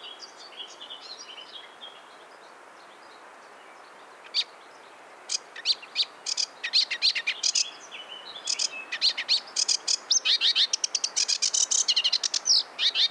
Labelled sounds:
Sedge Warbler (Acrocephalus schoenobaenus)
- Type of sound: song